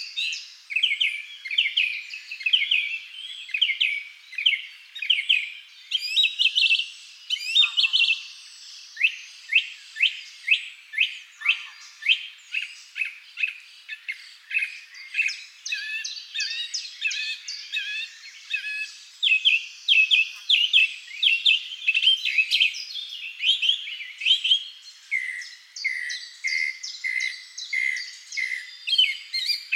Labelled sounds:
Song Thrush (Turdus philomelos)
- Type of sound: song